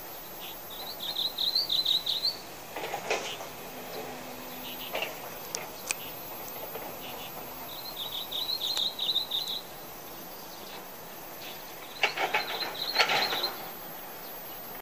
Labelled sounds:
Japanese Leaf Warbler (Phylloscopus xanthodryas)
- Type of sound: call, song
- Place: Osaka, Osaka, Japan
- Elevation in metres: 5
- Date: 2019-05-16 07:22